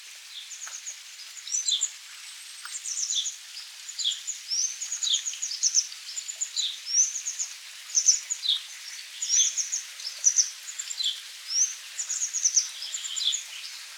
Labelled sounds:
Grey Wagtail (Motacilla cinerea)
- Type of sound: alarm call, begging call, call
- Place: Mourèze, Hérault, Occitanie, France
- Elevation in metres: 280
- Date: 2017-05-05 18:30